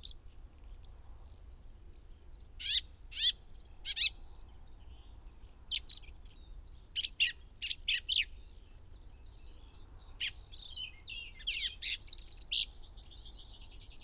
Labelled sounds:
Song Thrush (Turdus philomelos)
- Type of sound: song